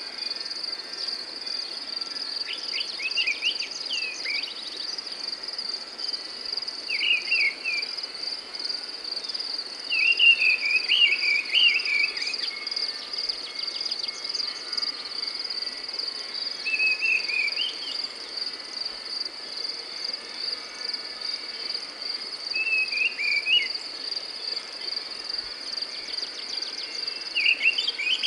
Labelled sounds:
Mistle Thrush (Turdus viscivorus)
- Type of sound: song